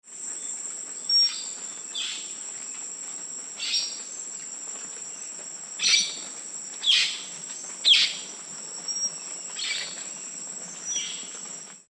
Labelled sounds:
Blue-headed Parrot (Pionus menstruus)
- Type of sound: flight call
- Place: El Valle-Utría National Park Trail, Colombia
- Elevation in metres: 30
- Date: 2017-01-29 06:48